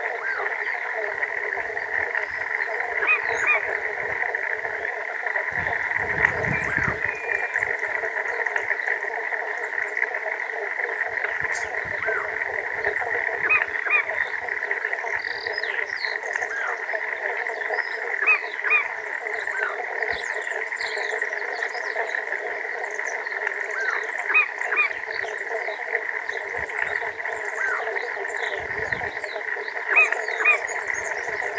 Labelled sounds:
Australian Crake (Porzana fluminea)